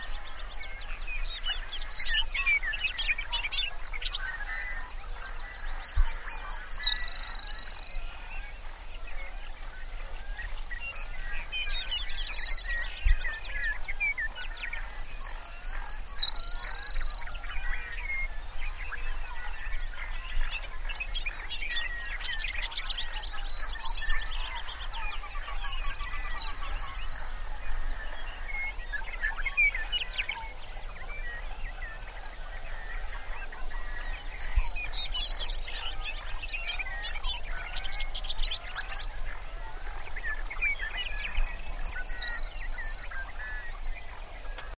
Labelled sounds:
Baird's Sparrow (Centronyx bairdii)
- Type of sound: song